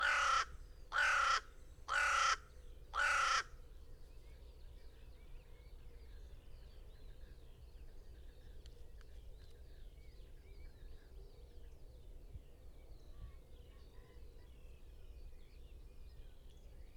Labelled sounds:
Carrion Crow (Corvus corone)
- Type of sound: call
- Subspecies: corone
- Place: Ryedale District (near Helperthorpe), North Yorkshire, England, United Kingdom
- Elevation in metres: 80
- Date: 2018-04-07 05:32